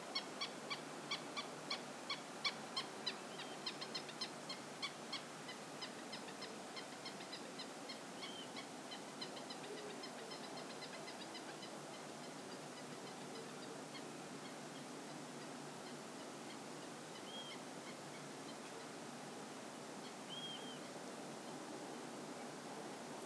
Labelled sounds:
Black-tailed Godwit (Limosa limosa)